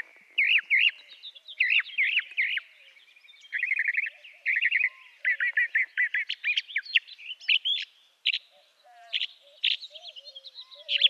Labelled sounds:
Northern Mockingbird (Mimus polyglottos)
- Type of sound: song